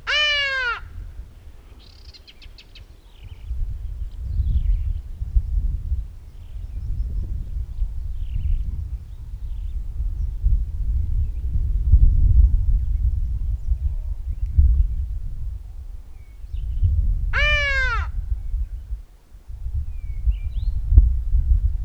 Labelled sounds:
Hadada Ibis (Bostrychia hagedash)
- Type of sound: alarm call